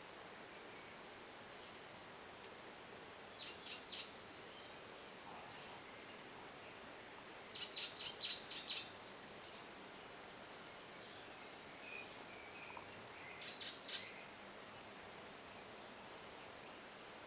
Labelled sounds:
Icterine Warbler (Hippolais icterina)
- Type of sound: song